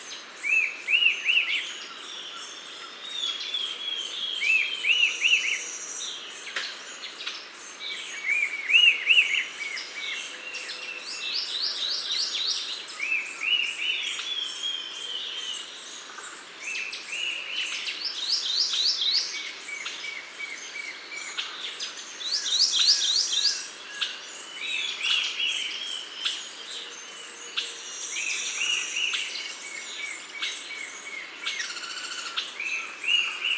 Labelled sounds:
Rufous-tailed Attila (Attila phoenicurus)
- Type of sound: song